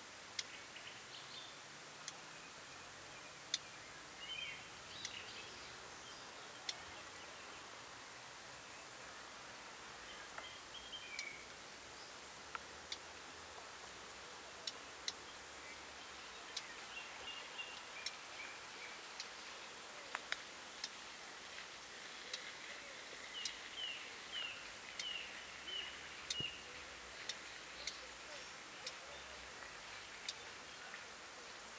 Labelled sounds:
Marsh Warbler (Acrocephalus palustris)